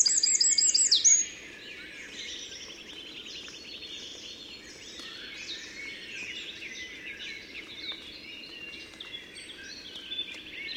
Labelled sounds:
Eurasian Wren (Troglodytes troglodytes)
- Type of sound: song